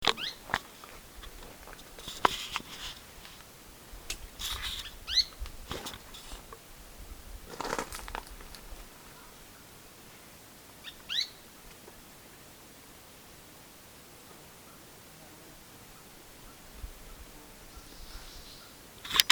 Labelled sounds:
Azara's Spinetail (Synallaxis azarae)
- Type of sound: song
- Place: Ventanas, Jardín, Antioquia, Colombia
- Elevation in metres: 2700
- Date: 2016-01-12 08:00